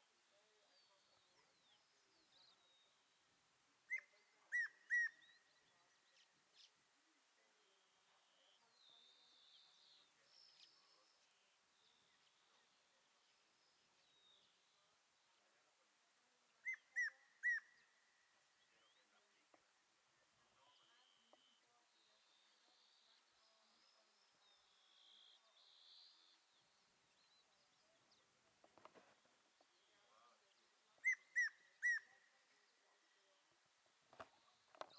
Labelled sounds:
Tawny Antpitta (Grallaria quitensis)
- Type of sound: song